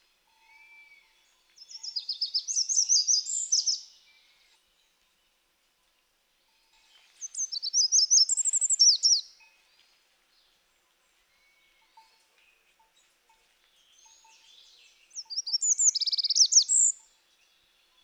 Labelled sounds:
Red Warbler (Cardellina rubra)
- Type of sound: song